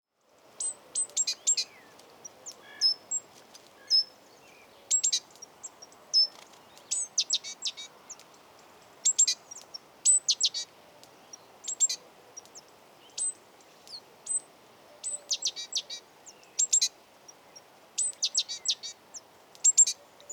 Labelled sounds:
Great Tit (Parus major)
- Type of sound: alarm call
- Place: Cordes-sur-Ciel, Tarn, Occitanie, France
- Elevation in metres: 200
- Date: 2023-01-15 10:30
- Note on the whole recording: A group of 3. High-pass filtered. hd-p2 + pro mini parabolic + vxlr+ pip mic (em172)